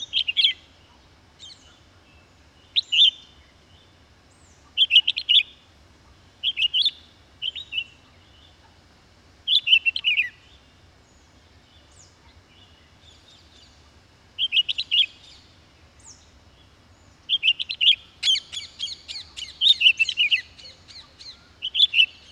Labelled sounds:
Red-whiskered Bulbul (Pycnonotus jocosus)
- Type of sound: song